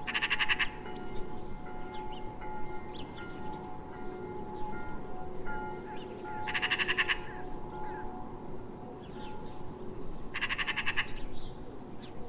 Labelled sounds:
Eurasian Magpie (Pica pica)
- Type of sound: call